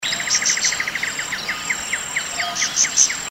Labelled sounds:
Square-tailed Saw-wing (Psalidoprocne nitens)
- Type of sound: call
- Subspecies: nitens
- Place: Mankon Sacred Forest, Mankon, Cameroon
- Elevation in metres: 800
- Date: 2012-04-03
- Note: several birds circling the forest